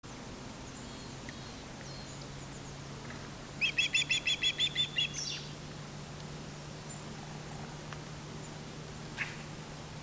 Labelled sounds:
Western Osprey (Pandion haliaetus)
- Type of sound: call
- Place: Yurinskiy Rayon, Mari El Republic, Russian Federation
- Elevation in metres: 70
- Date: 2019-08-21 10:30